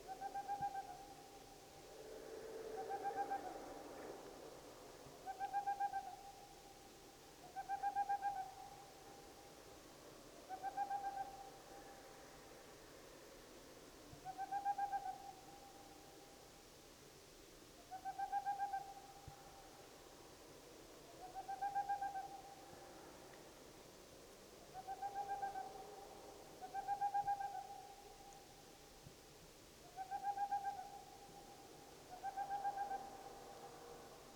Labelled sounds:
Boreal Owl (Aegolius funereus)
- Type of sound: song